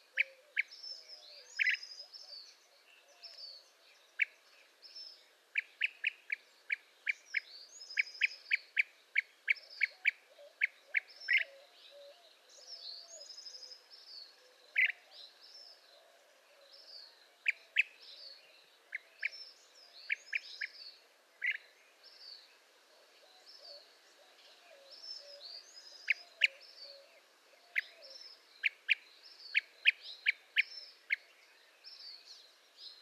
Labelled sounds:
Brown-crested Flycatcher (Myiarchus tyrannulus)